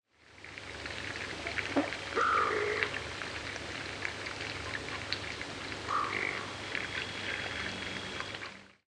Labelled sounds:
Hoary-headed Grebe (Poliocephalus poliocephalus)
- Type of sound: song
- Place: Mount Wood Homestead area, Sturt NP, New South Wales, Australia
- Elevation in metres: 130
- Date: 2020-08-29 04:30